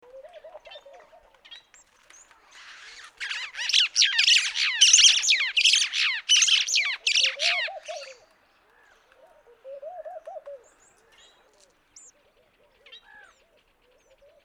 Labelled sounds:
White-browed Sparrow-Weaver (Plocepasser mahali)
- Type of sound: song
- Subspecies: melanorhynchus
- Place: Melka Ghebdu, Ethiopia
- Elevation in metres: 1300
- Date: 2014-12-22 07:00
- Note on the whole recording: songs from one of a pair of birds moving on the ground and low in bushes in tall, dense thornscrub near a river